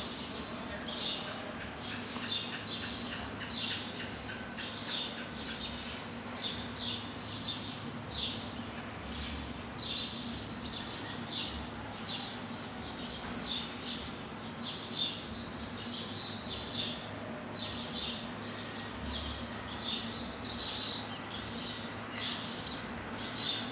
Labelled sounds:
Bananaquit (Coereba flaveola)